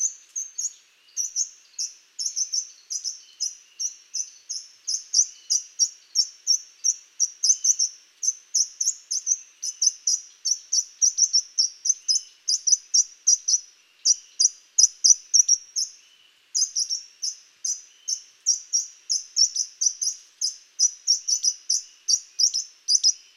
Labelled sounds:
Thorn-tailed Rayadito (Aphrastura spinicauda)
- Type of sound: call